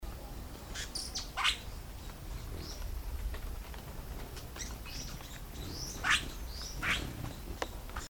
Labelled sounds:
Red-rumped Cacique (Cacicus haemorrhous)
- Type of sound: call
- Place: Parque Nacional Itatiaia (Hotel Simon), Rio de Janeiro, Brazil
- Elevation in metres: 1080
- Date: 2004-02-25